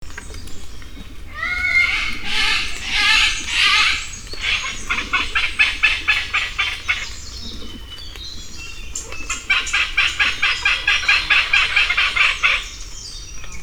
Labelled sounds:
Malabar Pied Hornbill (Anthracoceros coronatus)
- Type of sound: call
- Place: Sancordem VP (near Sancordem), South Goa, Goa, India
- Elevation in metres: 60
- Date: 2013-11-26 08:15